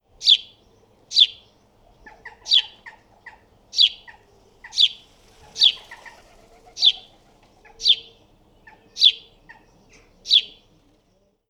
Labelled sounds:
House Sparrow (Passer domesticus)
- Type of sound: call
- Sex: male
- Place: Cordes-sur-Ciel, Tarn, Occitanie, France
- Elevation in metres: 280
- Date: 2020-05-26 09:10